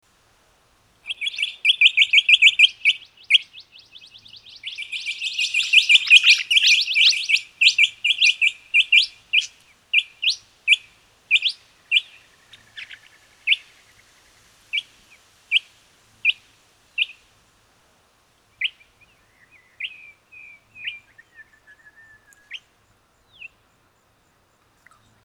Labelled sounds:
Australian Ringneck (Barnardius zonarius)
- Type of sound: call
- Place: Binya State Forest--Wattle Dam, New South Wales, Australia
- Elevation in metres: 180
- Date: 2016-01-12 19:35
- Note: Calls from a small flock of birds flying near a small pond in dense, dry forest. This flock was a mix of Ringnecks and Mulga Parrots, and while the Ringnecks dominate near the beginning, for most of the cut it's hard to tell which is which